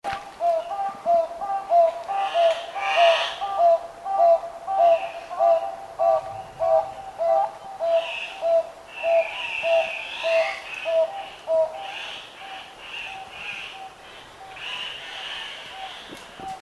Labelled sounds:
Toucan Barbet (Semnornis ramphastinus)
- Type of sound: song
- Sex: female, male
- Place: Downhill from Tandayapa Bird Lodge, Pichincha, Ecuador
- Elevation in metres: 1800
- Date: 2017-11-15 17:00
- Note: Apparent duet, individuals about 80ft away